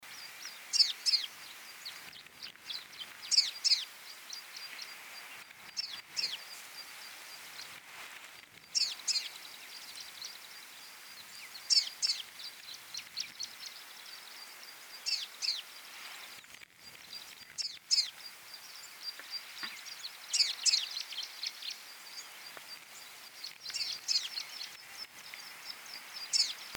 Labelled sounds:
Orange-breasted Sunbird (Anthobaphes violacea)
- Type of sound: call
- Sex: male
- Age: adult
- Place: Cape of Good Hope NP, Western Cape, South Africa
- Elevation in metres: 120
- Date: 2019-10-18 11:12